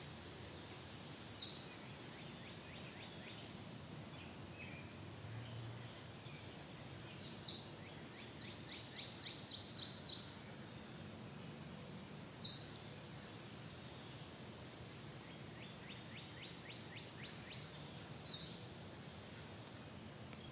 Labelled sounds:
American Redstart (Setophaga ruticilla)
- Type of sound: song
- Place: Millbury, Worcester, Massachusetts, United States
- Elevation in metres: 180
- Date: 2013-06-22 06:40
- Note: Most typical song of this bird in this area. Reminds me of See see see see YA